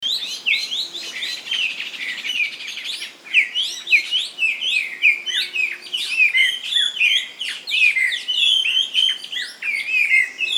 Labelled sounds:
Rufous-necked Laughingthrush (Pterorhinus ruficollis)
- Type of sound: call
- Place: Mishmi Hills, nr Tawarigaon (1), Arunachal Pradesh, India
- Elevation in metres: 900
- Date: 2013-04-13 11:00
- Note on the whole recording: Calling from a small flock, maybe 8 birds, in tall bamboo-dominated area and scrub